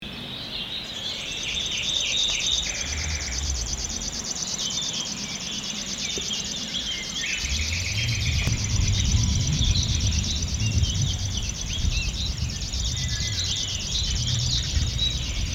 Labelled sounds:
River Warbler (Locustella fluviatilis)
- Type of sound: song
- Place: Gemeinde Andau (near Tadten), Neusiedl am See District, Burgenland, Austria
- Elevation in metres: 110
- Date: 2023-05-11 07:41
- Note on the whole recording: Location next to river. Reeling from amongst bushes/shrubs